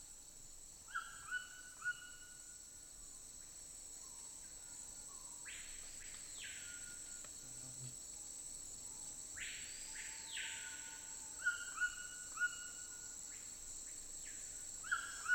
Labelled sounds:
White-throated Toucan (Ramphastos tucanus)
- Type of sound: song
- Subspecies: cuvieri
- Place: PNN Chiribiquete, Solano, Caquetá, Colombia
- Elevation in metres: 350
- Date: 1999-01-06